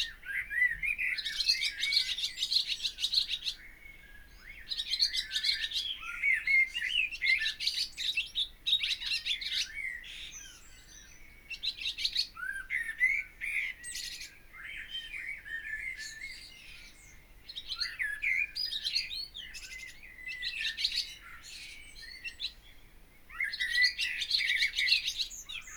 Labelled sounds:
Barn Swallow (Hirundo rustica)
- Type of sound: song